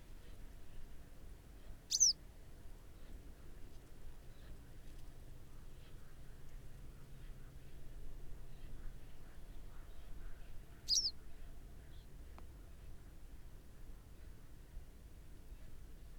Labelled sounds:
Western Yellow Wagtail (Motacilla flava)